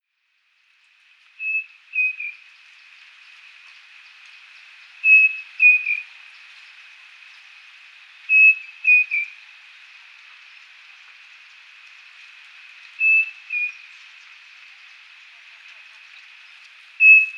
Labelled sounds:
Striped Kingfisher (Halcyon chelicuti)
- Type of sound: song
- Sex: male
- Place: Kombo East, West Coast Region, Gambia
- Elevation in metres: 10
- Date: 2020-02-08 11:17